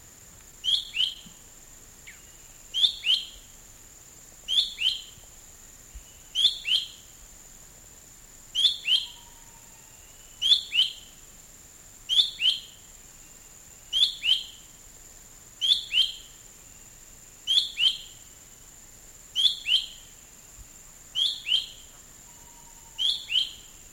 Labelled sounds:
Malaysian Hawk-Cuckoo (Hierococcyx fugax)
- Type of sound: song